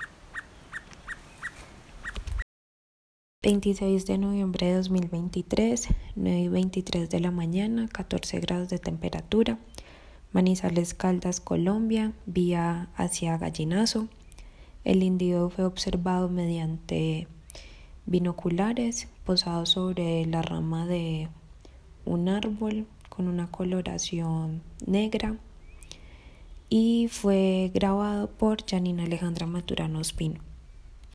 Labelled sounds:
Blackish Tapaculo (Scytalopus latrans)